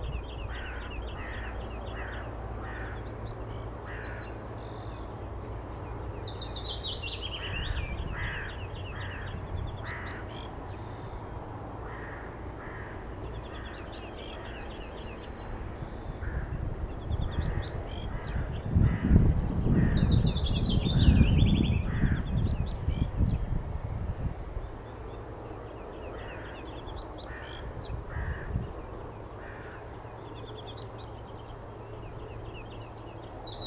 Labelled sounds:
Willow Warbler (Phylloscopus trochilus)
- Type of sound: song